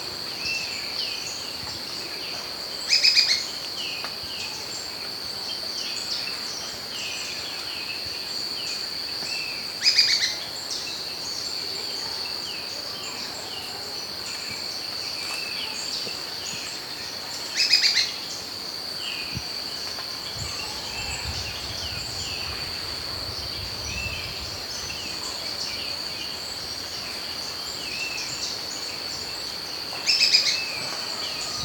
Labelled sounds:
White-throated Spadebill (Platyrinchus mystaceus)
- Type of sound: call
- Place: Plataforma, San Martin, Peru
- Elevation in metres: 1600
- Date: 2013-06-26 07:00
- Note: Unfortunately no notes related to that recording